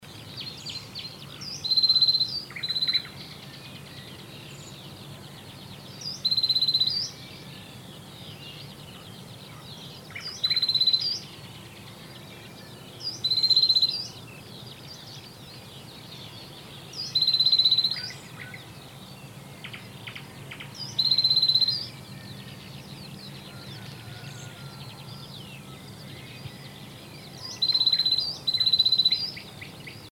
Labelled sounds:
Great Tit (Parus major)
- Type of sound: song
- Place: Porsemosen, Denmark
- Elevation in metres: 10
- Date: 1982-05-14